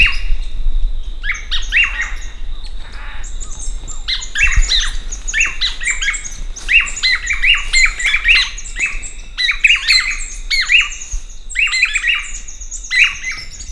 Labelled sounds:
Blue Manakin (Chiroxiphia caudata)
- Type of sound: song
- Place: Macarani, Bahia, Brazil
- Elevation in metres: 320
- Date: 2016-09-16 08:30